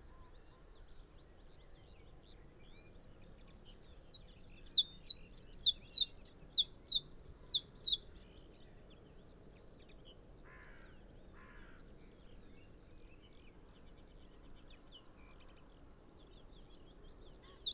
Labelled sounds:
Common Chiffchaff (Phylloscopus collybita)
- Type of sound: song